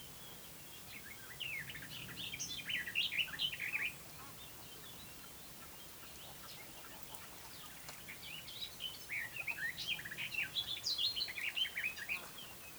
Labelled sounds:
Garden Warbler (Sylvia borin)
- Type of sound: song
- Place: Suedsee, Laupheim, Biberach, Tübingen, Baden-Württemberg, Germany
- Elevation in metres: 500
- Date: 2023-07-11 11:00